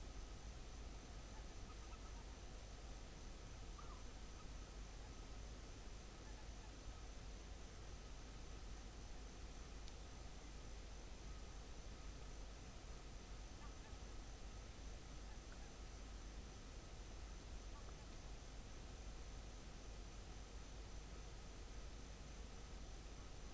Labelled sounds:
Eurasian Bittern (Botaurus stellaris)
- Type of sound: nocturnal flight call